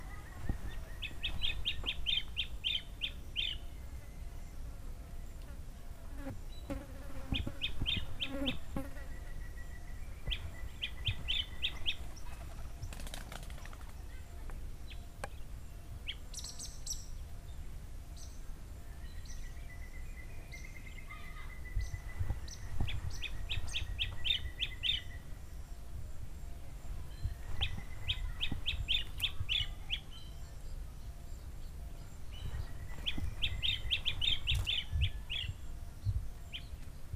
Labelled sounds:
White-throated Bee-eater (Merops albicollis)
- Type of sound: call
- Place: Dubreka, marais Dofili, Guinea
- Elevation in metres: 0
- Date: 2022-01-29 10:30